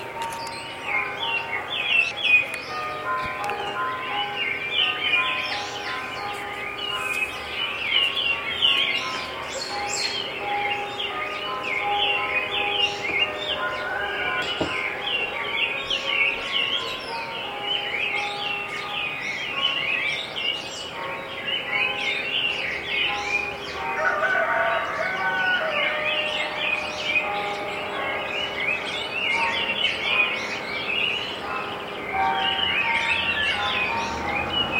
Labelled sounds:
Great Thrush (Turdus fuscater)
- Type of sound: song
- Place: Santo Domingo, Mérida, Venezuela
- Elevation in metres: 2300
- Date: 1995-12-19 00:00